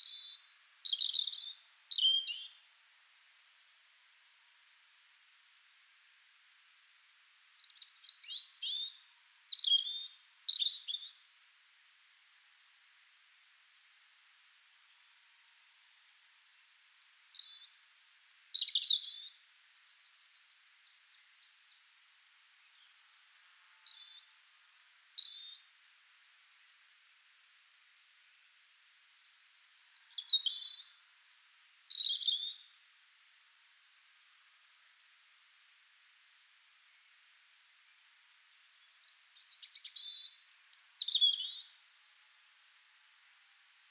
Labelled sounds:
European Robin (Erithacus rubecula)
- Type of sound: song